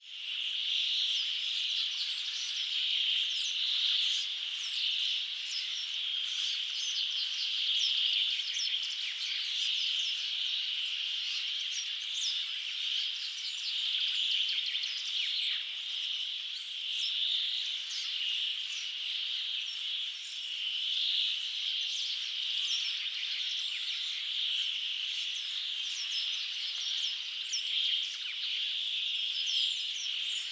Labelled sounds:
Brambling (Fringilla montifringilla)
- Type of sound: call
- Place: Gmina Gniewino (near Łęczyn Dolny), Wejherowo County, Pomeranian Voivodeship, Poland
- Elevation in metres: 120
- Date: 2023-04-08 17:00
- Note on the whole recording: huge flock in the beech forest